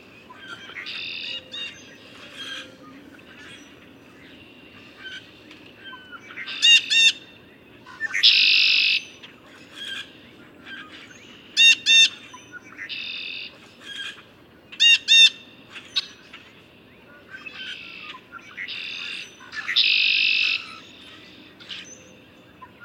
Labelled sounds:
Red-winged Blackbird (Agelaius phoeniceus)
- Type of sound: call